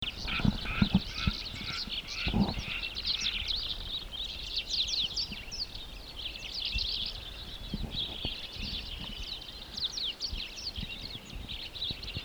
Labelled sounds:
Melodious Lark (Mirafra cheniana)
- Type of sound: imitation, song, mimicry/imitation
- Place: Boomplaas grassland, Trompsburg rd, Free State, South Africa
- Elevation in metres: 1400
- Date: 2021-12-21 08:30